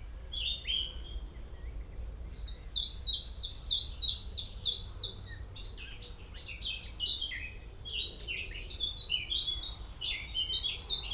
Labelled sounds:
Common Chiffchaff (Phylloscopus collybita)
- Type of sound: song